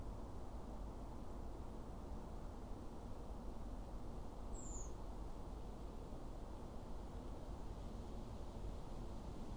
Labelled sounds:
Redwing (Turdus iliacus)
- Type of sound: nocturnal flight call
- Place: Great Britain (near Huddersfield), West Yorkshire, England, United Kingdom
- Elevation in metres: 150
- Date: 2022-10-12 05:16